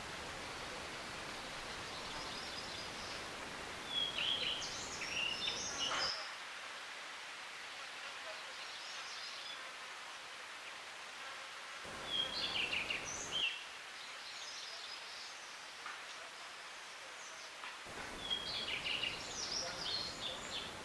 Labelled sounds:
Common Redstart (Phoenicurus phoenicurus)
- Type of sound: song